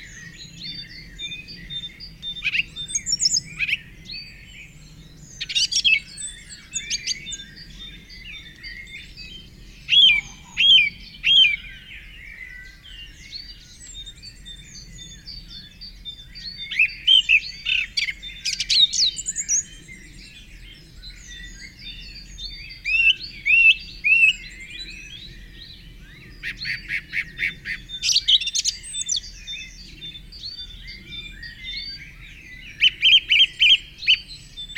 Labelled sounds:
Song Thrush (Turdus philomelos)
- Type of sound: song